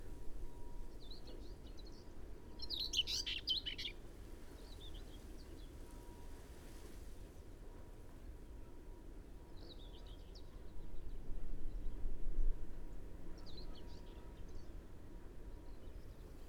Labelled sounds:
Common Whitethroat (Curruca communis)
- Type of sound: song
- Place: Ryedale District (near Weaverthorpe), North Yorkshire, England, United Kingdom
- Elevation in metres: 110
- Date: 2017-05-03 06:23